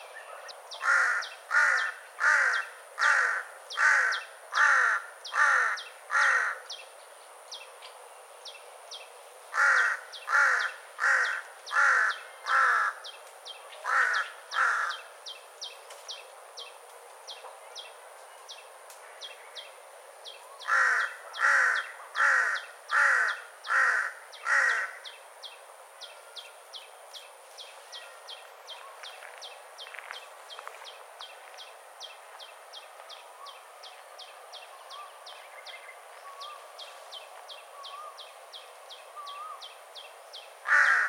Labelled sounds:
Large-billed Crow (Corvus macrorhynchos)
- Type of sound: call
- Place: Muang Pattaya, Amphoe Bang Lamung, Chang Wat Chon Buri, Thailand
- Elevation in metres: 20
- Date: 2017-02-01 07:00